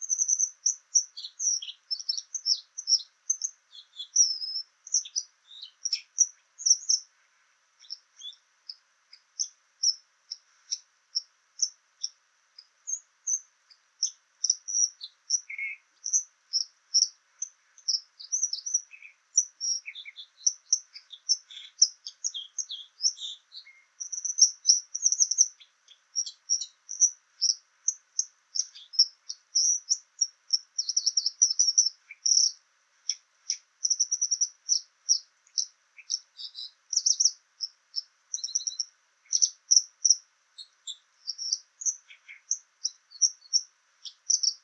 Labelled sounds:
White-throated Dipper (Cinclus cinclus)
- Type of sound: song